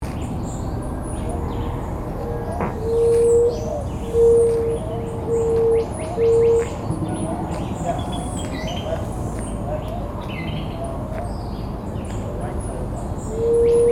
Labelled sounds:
Zenaida Dove (Zenaida aurita)
- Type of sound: song
- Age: adult
- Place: Bosque Estatal de Cambalache, Arecibo, Puerto Rico
- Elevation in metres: 30
- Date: 2023-02-15 07:30
- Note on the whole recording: About 15m away